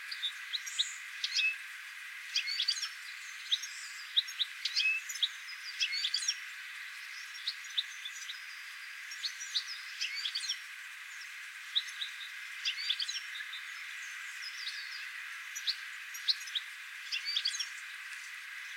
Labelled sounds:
European Goldfinch (Carduelis carduelis)
- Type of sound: song